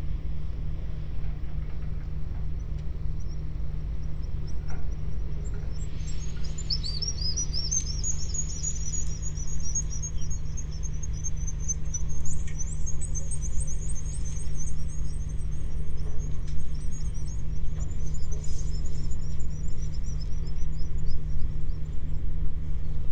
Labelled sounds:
Black Guillemot (Cepphus grylle)
- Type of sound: song
- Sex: male
- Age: adult
- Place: Clogherhead, Louth, County Louth, Ireland
- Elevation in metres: 10
- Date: 2023-03-25 13:30
- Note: Several birds observed and heard flying into harbour wall